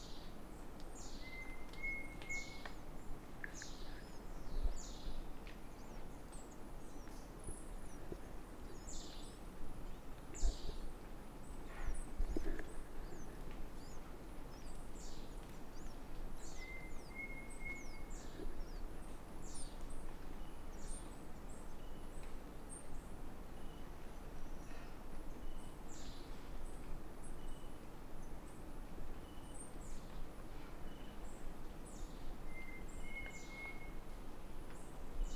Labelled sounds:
White-bellied Antpitta (Grallaria hypoleuca)
- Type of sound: song
- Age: adult
- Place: Cabañas San Isidro, Cosanga, Quijos, Napo, Ecuador
- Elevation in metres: 2100
- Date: 2022-07-16 08:00